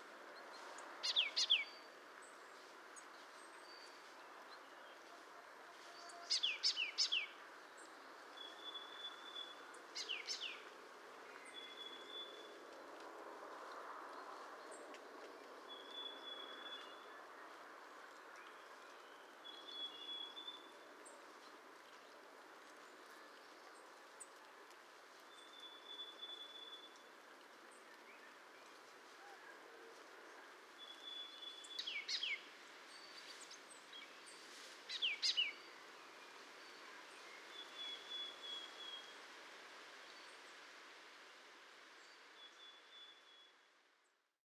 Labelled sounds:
Caspian Tit (Poecile hyrcanus)
- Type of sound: call